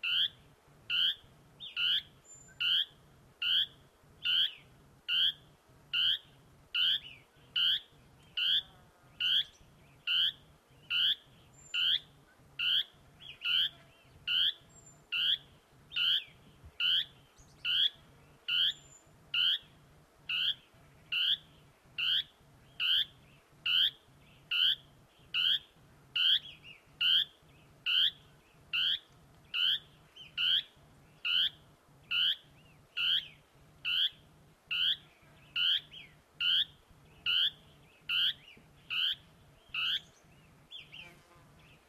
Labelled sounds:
Dusky Tapaculo (Scytalopus fuscus)
- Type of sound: song